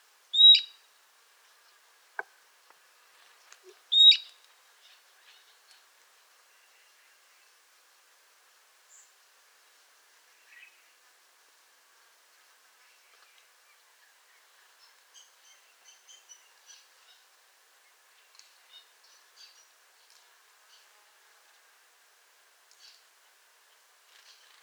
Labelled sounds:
Northern Beardless Tyrannulet (Camptostoma imberbe)
- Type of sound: call